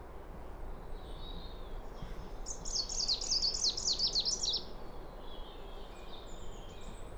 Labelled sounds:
Greenish Warbler (Phylloscopus trochiloides)
- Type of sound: song
- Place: Arrondissement de Verviers (near Waimes), Liège, Wallonia, Belgium
- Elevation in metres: 700
- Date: 2023-06-10 10:30